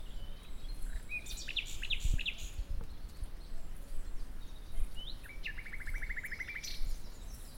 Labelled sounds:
Common Nightingale (Luscinia megarhynchos)
- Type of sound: song
- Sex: male
- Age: adult
- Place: Rebigue, Haute-Garonne, Occitanie, France
- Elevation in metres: 280
- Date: 2020-04-19 09:30